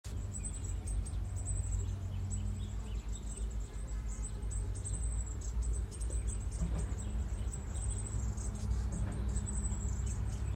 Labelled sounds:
Black-throated Bushtit (Aegithalos concinnus)
- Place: Shangrao Shi, Jiangxi Sheng, China
- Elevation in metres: 70
- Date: 2021-04-19 11:00